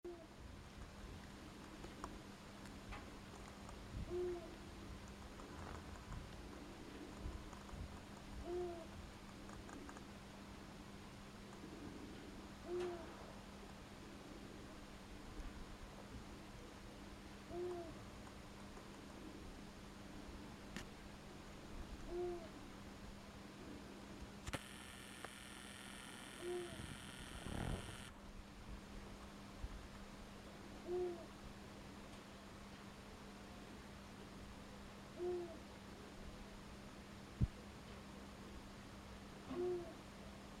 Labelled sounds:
Long-eared Owl (Asio otus)
- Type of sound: song
- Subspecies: otus
- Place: Toky, Pidvolochys'kyi district, Ternopil's'ka oblast, Ukraine
- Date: 2014-02-20